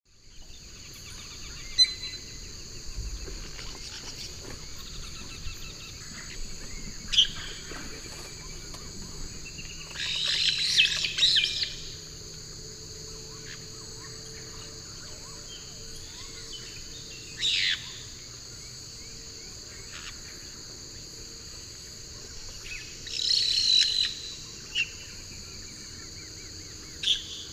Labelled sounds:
Black-headed Parrot (Pionites melanocephalus)
- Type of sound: calls
- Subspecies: pallidus
- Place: Orellana: Laguna Añangu ('Napo Wildlife Center'), s-bank Río Napo, Ecuador
- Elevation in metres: 235
- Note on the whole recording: Moore et al. 2013: Bird Sounds of Ecuador DVD Perched pair. Edited